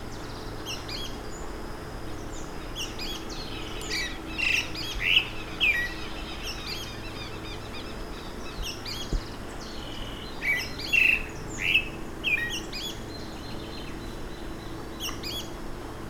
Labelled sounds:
Creamy-bellied Thrush (Turdus amaurochalinus)
- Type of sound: song